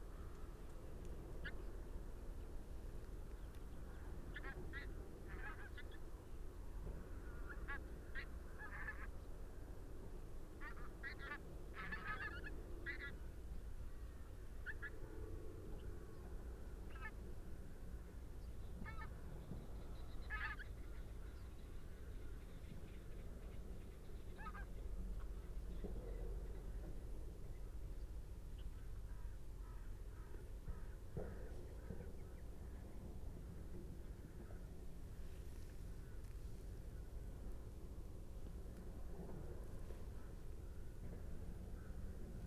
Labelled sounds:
Pink-footed Goose (Anser brachyrhynchus)